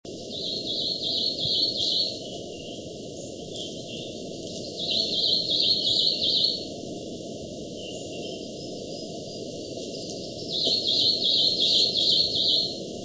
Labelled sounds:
Rufous-crowned Greenlet (Hylophilus poicilotis)
- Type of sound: song
- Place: Itatiaia NP, RJ, Brazil
- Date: 1993-09-07